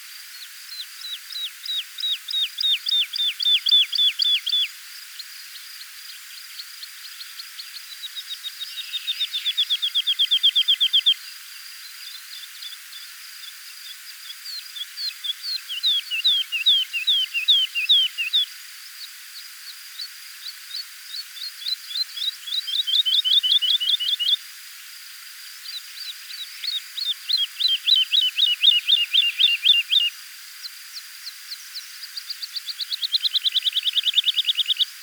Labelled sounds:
Woodlark (Lullula arborea)
- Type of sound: song
- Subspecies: pallida
- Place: Ghvevi, Kvemo Kartli, Georgia
- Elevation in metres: 1000
- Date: 2019-06-06 18:00
- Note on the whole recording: almost 4 min long recording of a bird singing in song flight; the song flight started much before the recording and lasted beyond it